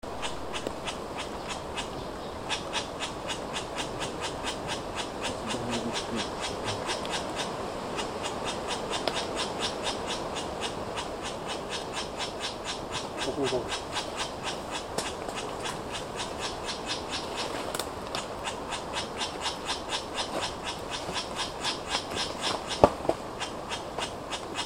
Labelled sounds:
Fiji Shrikebill (Clytorhynchus vitiensis)
- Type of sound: call
- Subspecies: buensis
- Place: Loa, Cakaudrove, Northern Division, Fiji
- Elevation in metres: 5
- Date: 2013-06-14 15:00
- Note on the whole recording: Scolding from low down in mangroves along coast